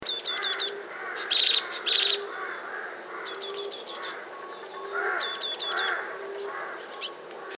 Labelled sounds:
Japanese Tit (Parus minor)
- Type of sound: call
- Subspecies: nigriloris
- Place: Ishigaki, Okinawa Prefecture, Japan
- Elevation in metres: 90
- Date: 2013-06-12 09:24